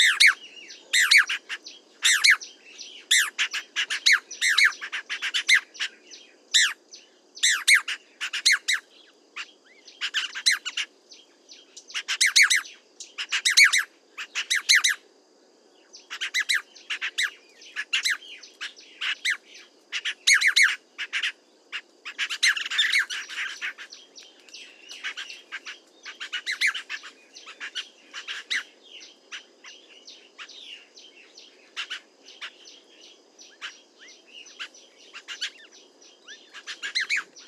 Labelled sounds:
Masked Laughingthrush (Pterorhinus perspicillatus)
- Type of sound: call
- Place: Long Valley, New Territories, Hong Kong, China
- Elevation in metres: 20
- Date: 2019-11-18 08:30
- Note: Two birds perched together in bush in agricultural area. 12dB HP 400Hz